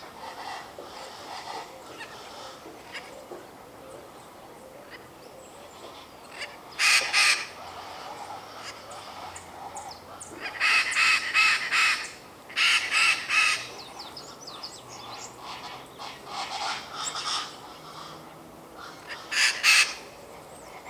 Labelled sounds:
Chestnut-fronted Macaw (Ara severus)
- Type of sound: call